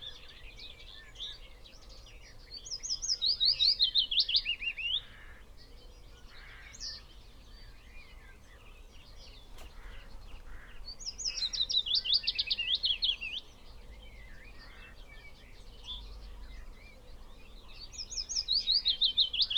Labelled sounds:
Willow Warbler (Phylloscopus trochilus)
- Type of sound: song